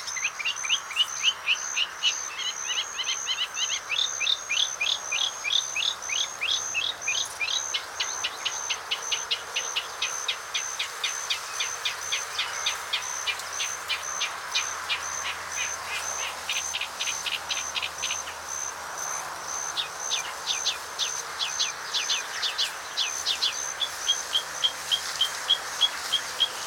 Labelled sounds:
African Reed Warbler (Acrocephalus baeticatus)
- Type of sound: song